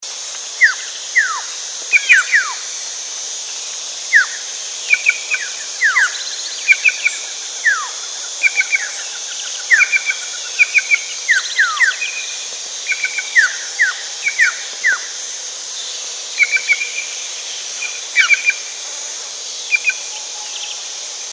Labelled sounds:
Cayenne Jay (Cyanocorax cayanus)
- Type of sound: call
- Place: Rio Grande, Sierra de Imataca, Bolívar, Venezuela
- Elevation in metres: 280
- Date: 2005-10-19 06:30
- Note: Calls from two birds